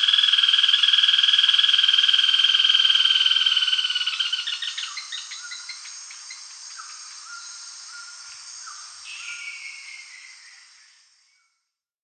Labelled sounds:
Chestnut-winged Hookbill (Ancistrops strigilatus)
- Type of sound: song